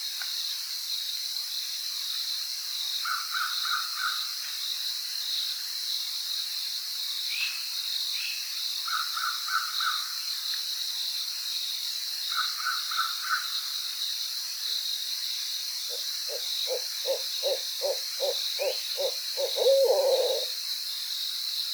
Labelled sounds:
Barred Owl (Strix varia)